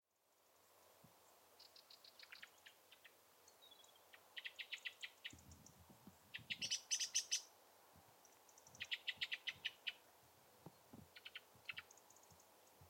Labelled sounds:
Song Thrush (Turdus philomelos)
- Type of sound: alarm call, call
- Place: Pego, Abrantes, Santarém, Portugal
- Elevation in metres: 90
- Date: 2022-02-23 18:30